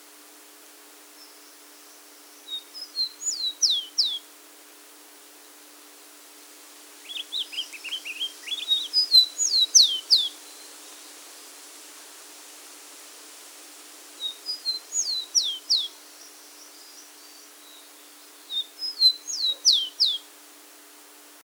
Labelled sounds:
Rufous-collared Sparrow (Zonotrichia capensis)
- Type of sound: song